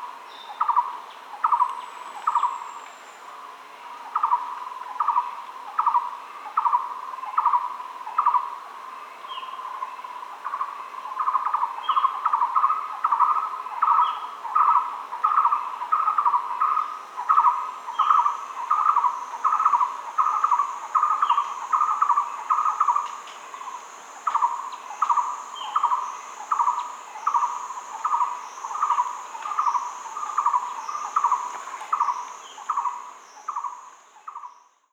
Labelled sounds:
Blue-throated Barbet (Psilopogon asiaticus)
- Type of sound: song